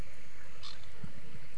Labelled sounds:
Baillon's Crake (Zapornia pusilla)
- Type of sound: nocturnal flight call
- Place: Arles, Bouches-du-Rhône, Provence-Alpes-Côte d'Azur, France
- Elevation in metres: 0
- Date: 2019-06-25 00:30